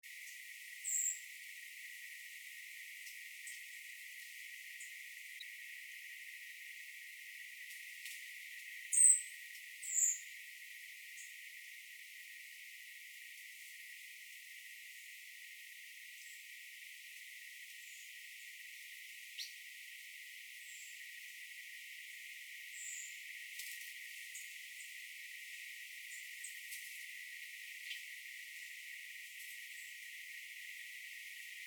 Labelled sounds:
Common Blackbird (Turdus merula)
- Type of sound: call
- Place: Cheboksary, gorod Cheboksary, Республика Чувашская - Чувашия, Russian Federation
- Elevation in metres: 190
- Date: 2014-08-08 11:30